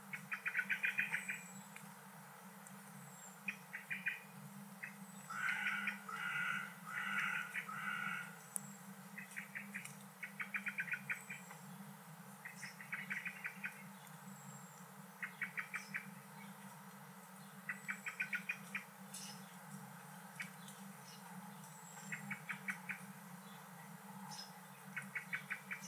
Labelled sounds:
Common Blackbird (Turdus merula)
- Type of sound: call